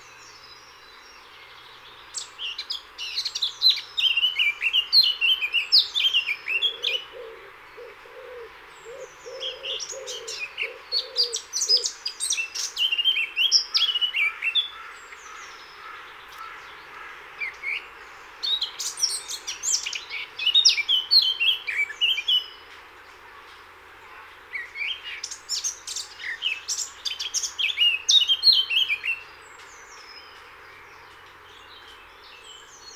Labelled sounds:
Eurasian Blackcap (Sylvia atricapilla)
- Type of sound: song